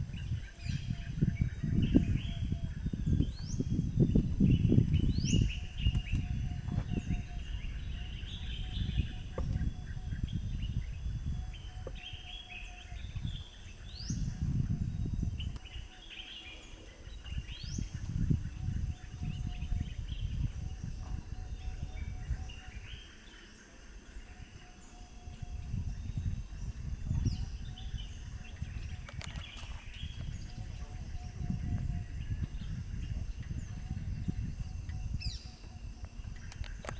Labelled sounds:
Yellow-chinned Sunbird (Anthreptes rectirostris)
- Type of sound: masl approx call